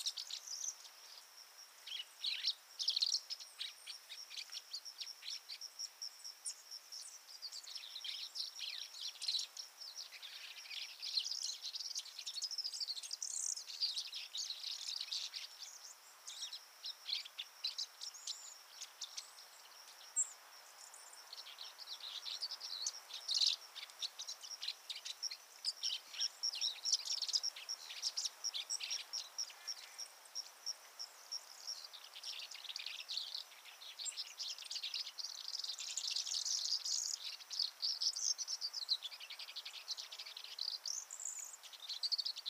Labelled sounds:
Brewer's Sparrow (Spizella breweri)
- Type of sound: song